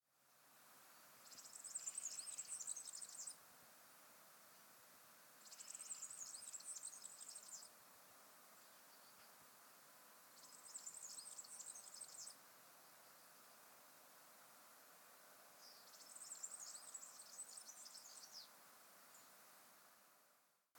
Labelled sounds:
European Serin (Serinus serinus)
- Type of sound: song
- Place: Tarragonès (near Vilaseca), Tarragona, Cataluña, Spain
- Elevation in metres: 20
- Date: 2021-12-23 09:00